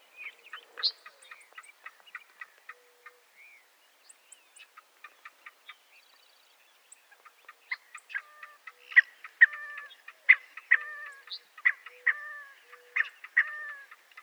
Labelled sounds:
Scaled Quail (Callipepla squamata)